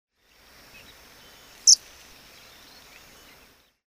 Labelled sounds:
White-rumped Sandpiper (Calidris fuscicollis)
- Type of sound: flight call
- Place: Merritt Island NWR, Pumphouse Road, Brevard County, Florida, United States
- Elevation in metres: 0
- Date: 2018-05-10 07:22